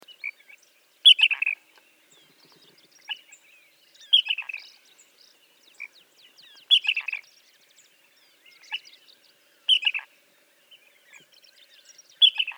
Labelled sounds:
Ash-throated Flycatcher (Myiarchus cinerascens)
- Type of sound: dawn song
- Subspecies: cinerascens
- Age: adult
- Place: Las Cienegas National Conservation Area (Empire Gulch), Pima County, Arizona, United States
- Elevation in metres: 1400
- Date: 2020-05-14 04:43
- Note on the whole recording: not seen; from inside a 2 m mesquite outside of the riparian; another faintly in the background